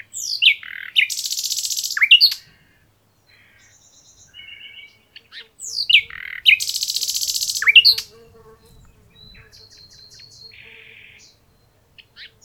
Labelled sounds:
Common Nightingale (Luscinia megarhynchos)
- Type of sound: song